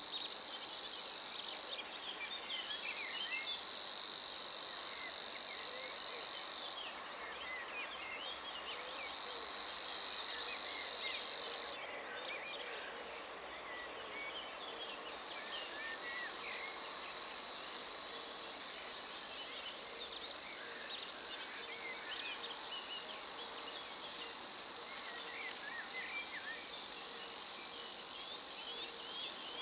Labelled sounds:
Savi's Warbler (Locustella luscinioides)